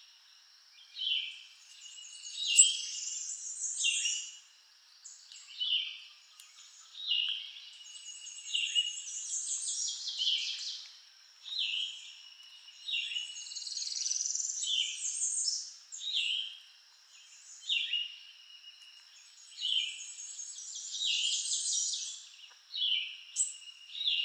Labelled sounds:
Yellow-throated Vireo (Vireo flavifrons)
- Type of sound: song